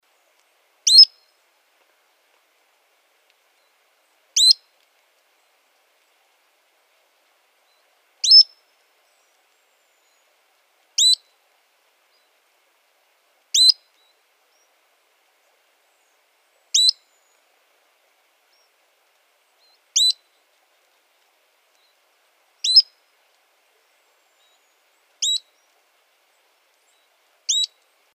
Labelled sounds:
White-chinned Thistletail (Asthenes fuliginosa)
- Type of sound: call
- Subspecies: plengei
- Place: Bosque Unchog, Huanuco, Peru
- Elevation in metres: 3500
- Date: 2009-12-11 15:00